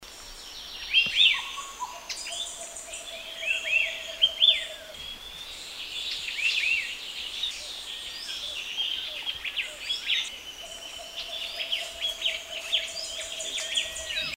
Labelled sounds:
Red-tailed Vanga (Calicalicus madagascariensis)
- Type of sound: call, song
- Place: Andasibe, Perinet, Toamasina, Madagascar
- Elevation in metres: 950
- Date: 2013-11-07 10:00